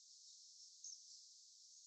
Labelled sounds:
Tree Pipit (Anthus trivialis)
- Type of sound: nocturnal flight call
- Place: Santander, Cantabria, Cantabria, Spain
- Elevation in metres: 30
- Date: 2020-03-30 01:30